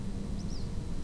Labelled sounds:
Eurasian Skylark (Alauda arvensis)
- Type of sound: nocturnal flight call
- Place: Arrondissement de Bourges (near Boulleret), Cher, Centre-Val de Loire, France
- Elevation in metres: 170
- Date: 2021-10-09 04:28
- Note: Hello, Any idea ? Regards